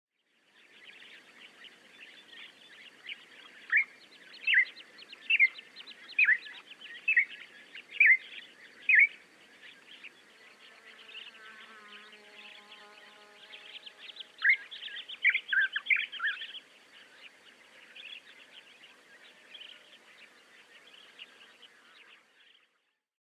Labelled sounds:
Singing Honeyeater (Gavicalis virescens)
- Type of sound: call, song
- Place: White Cliffs, Central Darling Shire Council, New South Wales, Australia
- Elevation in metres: 160
- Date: 2020-08-24 16:00